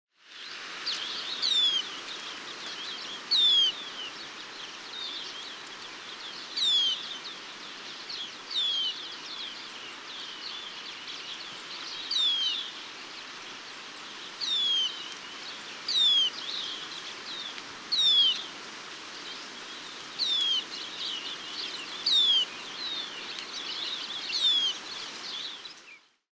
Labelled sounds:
Southern Yellow White-eye (Zosterops anderssoni)
- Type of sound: call
- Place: Mutinondo Wilderness area, Northern Province, Zambia
- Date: 2016-09-13 09:00